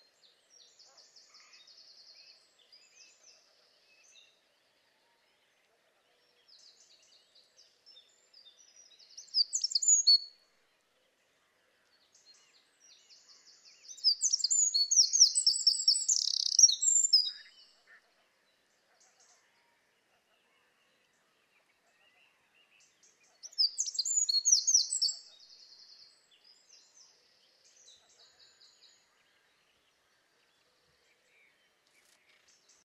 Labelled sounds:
Eurasian Wren (Troglodytes troglodytes)
- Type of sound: song